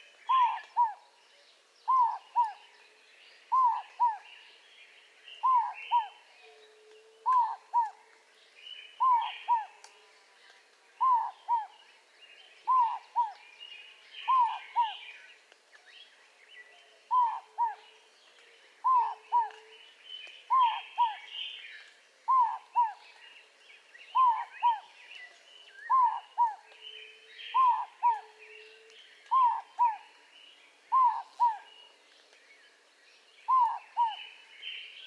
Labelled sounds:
Inca Dove (Columbina inca)
- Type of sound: song